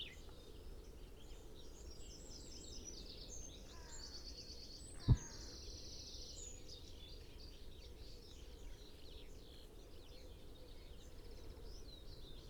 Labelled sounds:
Common Whitethroat (Curruca communis)
- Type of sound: song